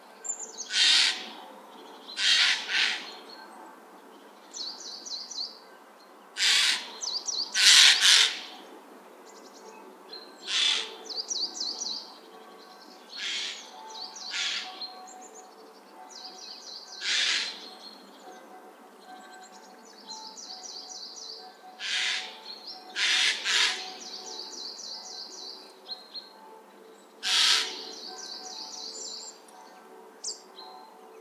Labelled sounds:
Eurasian Jay (Garrulus glandarius)
- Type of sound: call
- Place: Bobingen / Schwettinger -in Bayern, Germany
- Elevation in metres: 516
- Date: 2018-09-30